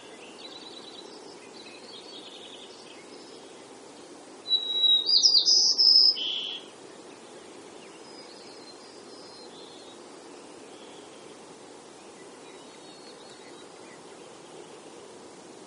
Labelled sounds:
White-crowned Sparrow (Zonotrichia leucophrys)